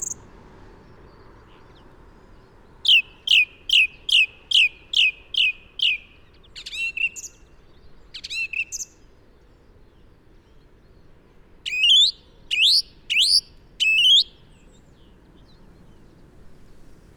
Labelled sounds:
Song Thrush (Turdus philomelos)
- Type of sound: song
- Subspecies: clarkei
- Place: Ryedale District (near Helperthorpe), North Yorkshire, England, United Kingdom
- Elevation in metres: 80
- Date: 2023-03-25 06:05